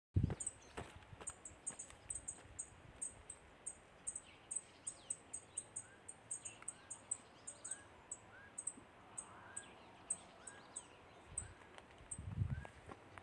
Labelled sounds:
Purple Grenadier (Granatina ianthinogaster)
- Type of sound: call
- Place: Oldoinyo Sambu, Arusha, Tanzania
- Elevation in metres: 1400
- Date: 2020-02-08